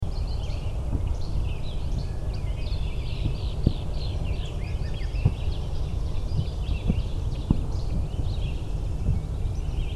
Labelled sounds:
Red-winged Blackbird (Agelaius phoeniceus)
- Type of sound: song
- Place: Wood Buffalo (near Fort McMurray), Division No. 16, Alberta, Canada
- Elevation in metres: 260
- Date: 2013-06-23 06:00
- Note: Chew chew chew chew heard 3 seconds into the file